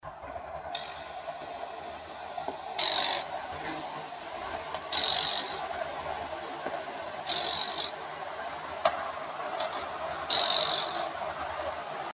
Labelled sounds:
Blyth's Reed Warbler (Acrocephalus dumetorum)
- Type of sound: alarm call
- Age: juvenile
- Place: Säter Municipality, Dalarnas län, Sweden
- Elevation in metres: 120
- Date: 2016-08-04 16:30
- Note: NEW VOCALIZATION !!! At about two weeks of age, the juveniles have this sound, which one would not expect to come from an Acrocephalus. Here they call with the new call that is not known until now: a sharp "zitt" that is so high in pitch and so thin that it is difficult to perceive. It reminds of the sharp short sound that Coccothraustes coccothraustes utter in flight. The sharp sound is heard after 9 seconds of recording. This special sound is documented at the breeding’s in Dalarna in 2016 as well as in 2018